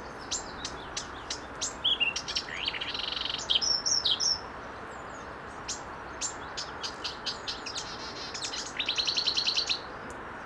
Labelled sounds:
Marsh Warbler (Acrocephalus palustris)
- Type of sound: song